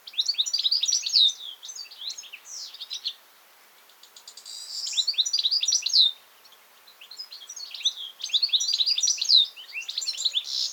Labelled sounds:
European Goldfinch (Carduelis carduelis)
- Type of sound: song